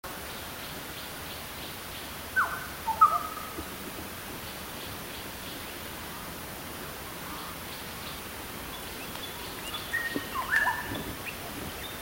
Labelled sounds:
Black-headed Oriole (Oriolus larvatus)
- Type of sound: song
- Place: Manzini, Swaziland
- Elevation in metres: 700
- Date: 2017-10-20 10:40